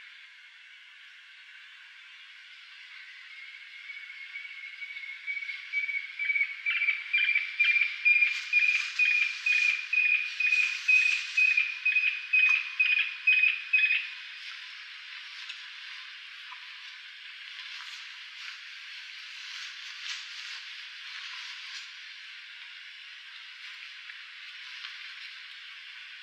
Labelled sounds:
Eared Quetzal (Euptilotis neoxenus)
- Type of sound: song